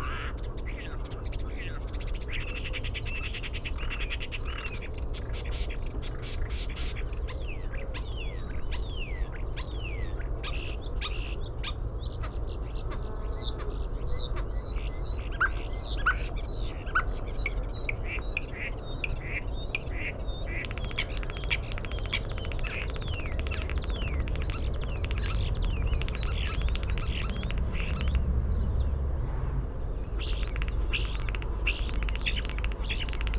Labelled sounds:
Common Starling (Sturnus vulgaris)